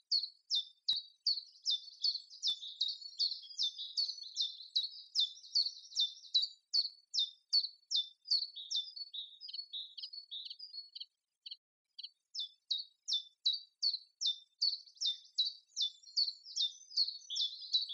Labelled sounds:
Common Chiffchaff (Phylloscopus collybita)
- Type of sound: song